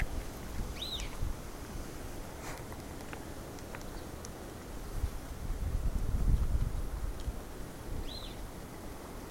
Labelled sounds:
Lesser Elaenia (Elaenia chiriquensis)
- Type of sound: song
- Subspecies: albivertex
- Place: Maracanã, Maracanã, Pará, Brazil
- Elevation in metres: 30
- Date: 2014-12-12 12:30